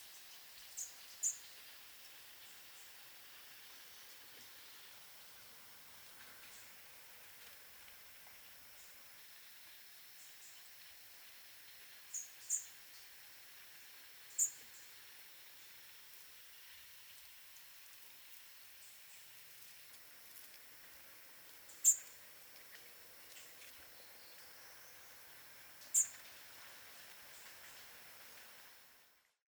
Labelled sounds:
Black-and-white Warbler (Mniotilta varia)
- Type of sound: call